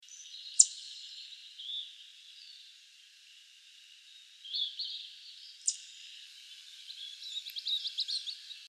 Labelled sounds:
American Yellow Warbler (Setophaga aestiva)
- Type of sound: call
- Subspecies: brewsteri
- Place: Mike's Sky Rancho, Sierra San Pedro Martir, Baja California, Mexico
- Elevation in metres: 1200
- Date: 2021-05-18 06:42